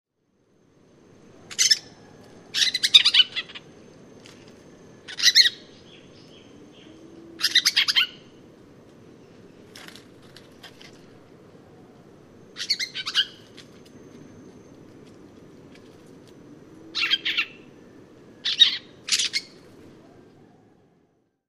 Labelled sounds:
Rarotonga Monarch (Pomarea dimidiata)
- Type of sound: call
- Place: Tengatangi, Atiu, Cook Islands, New Zealand
- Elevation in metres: 20
- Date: 2012-08-01 09:13